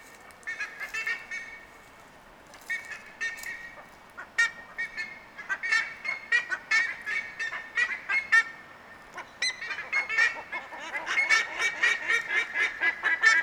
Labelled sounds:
Black-faced Ibis (Theristicus melanopis)